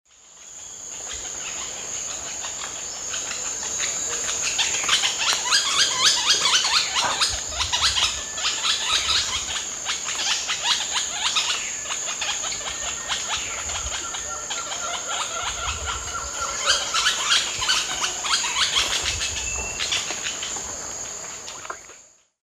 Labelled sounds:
Olive-backed Foliage-gleaner (Automolus infuscatus)
- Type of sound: call
- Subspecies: infuscatus
- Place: Orellana: 'Tiputini Biodiversity Station', Ecuador
- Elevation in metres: 235
- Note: Moore et al. 2013: Bird Sounds of Ecuador DVD Pair copulating